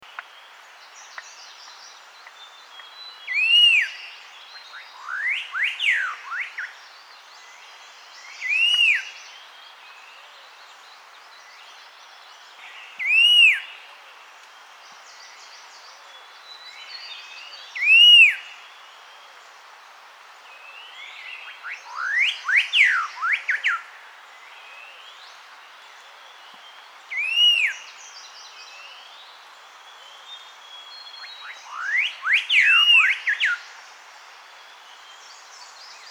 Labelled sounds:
Chestnut-crowned Laughingthrush (Trochalopteron erythrocephalum)
- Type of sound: song
- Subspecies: erythrocephalum
- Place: Eaglenest below Bompu Camp, India
- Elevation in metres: 1500
- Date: 2013-05-01 05:38